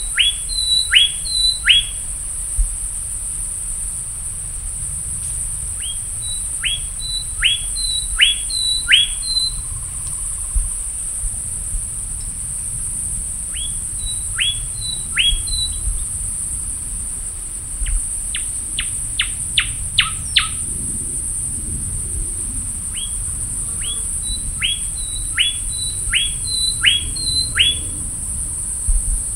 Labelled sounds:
Rusty-breasted Whistler (Pachycephala fulvotincta)
- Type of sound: song